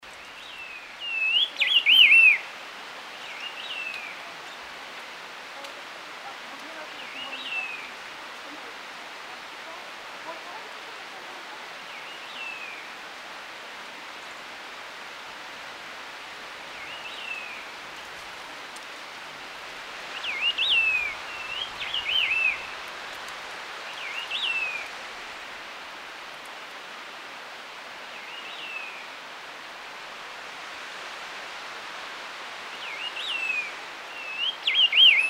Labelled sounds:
Black-faced Laughingthrush (Trochalopteron affine)
- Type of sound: call, song
- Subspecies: bethelae
- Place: Pele La, Bhutan
- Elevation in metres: 3400
- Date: 2012-11-09 10:00